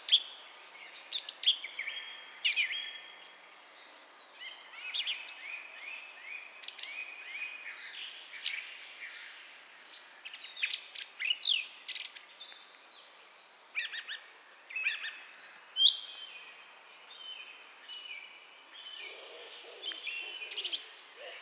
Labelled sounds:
Song Thrush (Turdus philomelos)
- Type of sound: song